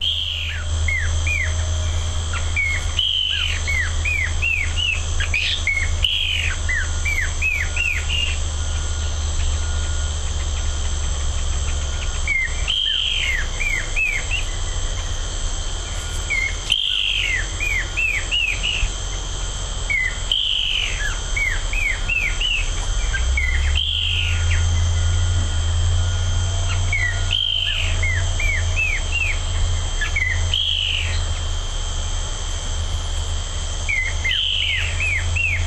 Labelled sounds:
Riparian Antbird (Cercomacroides fuscicauda)
- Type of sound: song
- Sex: female, male
- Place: Nuevo Mundo, Cusco, Peru
- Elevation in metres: 334
- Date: 2010-01-10 8:30